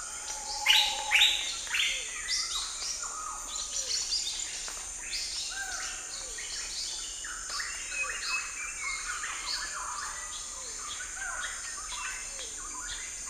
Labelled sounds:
Trumpet Manucode (Phonygammus keraudrenii)
- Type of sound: call